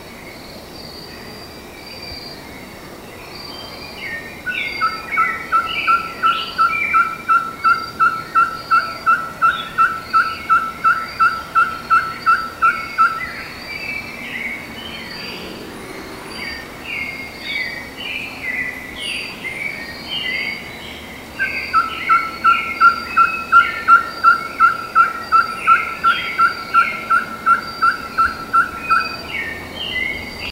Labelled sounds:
Ferruginous Pygmy Owl (Glaucidium brasilianum)
- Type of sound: song